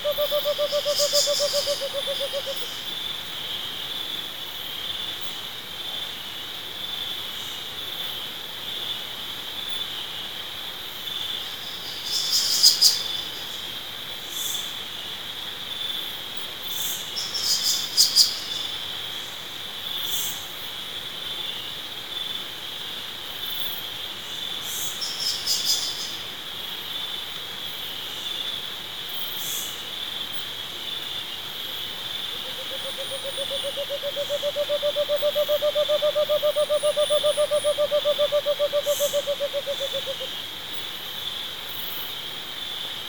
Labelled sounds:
Cinnamon Screech Owl (Megascops petersoni)
- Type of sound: song